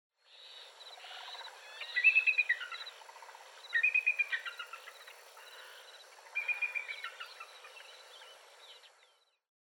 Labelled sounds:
Bald Eagle (Haliaeetus leucocephalus)
- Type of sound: call
- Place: Viera Wetlands, Florida, United States
- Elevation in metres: 10
- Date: 2013-09-21 08:08
- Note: perched on tree 100 meters from marsh